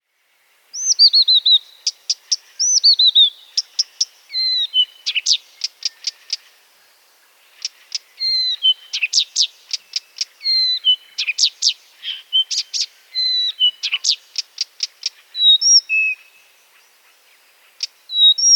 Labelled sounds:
Blyth's Reed Warbler (Acrocephalus dumetorum)
- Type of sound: song
- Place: Kannusjärvi, Hamina, Kymenlaakso, Finland
- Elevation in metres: 30
- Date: 2021-05-29 01:45